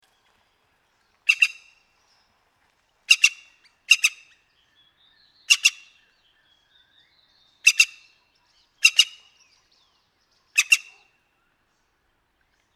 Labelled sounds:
White-tailed Jay (Cyanocorax mystacalis)
- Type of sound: call, song
- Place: Jorupe reserve, east of Macará, Loja, Ecuador
- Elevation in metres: 700
- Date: 2013-01-24 10:30
- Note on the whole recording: natural vocalization; calls from one of five birds moving low through tall dry forest, with some very quiet whisper song between some of the calls